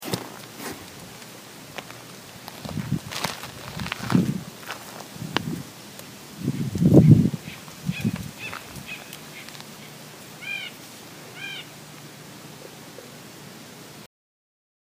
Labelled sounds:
White-breasted Nuthatch (Sitta carolinensis)
- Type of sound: call
- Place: Poway, San Diego County, California, United States
- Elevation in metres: 220
- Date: 2016-08-13 12:55